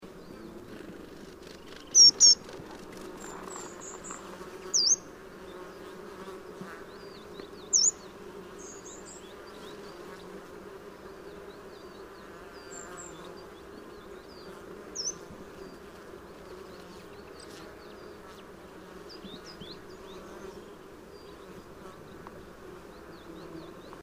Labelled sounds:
Coal Tit (Periparus ater)
- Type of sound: call, flight call
- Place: Bagà, el Berguedà, Catalunya, Spain
- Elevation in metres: 800
- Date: 2020-07-28 10:00
- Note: Two individuals calling as they move from a tree to another